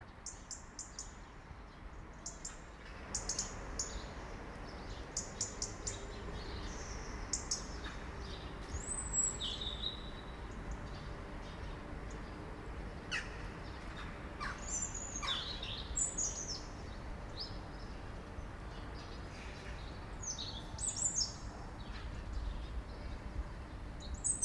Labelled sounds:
European Robin (Erithacus rubecula)
- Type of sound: song
- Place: Aydın, Aydın Merkez, Aydın, Turkey
- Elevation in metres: 50
- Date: 2023-11-05 09:30